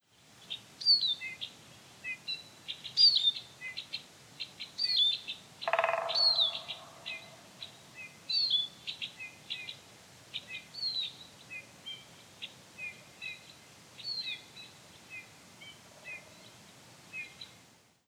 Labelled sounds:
Two-barred Crossbill (Loxia leucoptera)
- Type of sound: flight call
- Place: Degersjön, Umeå Municipality, Västerbottens län, Sweden
- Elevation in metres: 50
- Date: 2022-03-31 08:00